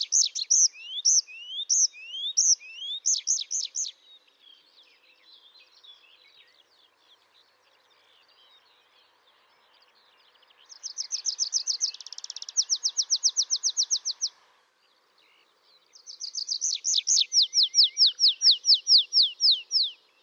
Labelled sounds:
Tree Pipit (Anthus trivialis)
- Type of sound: song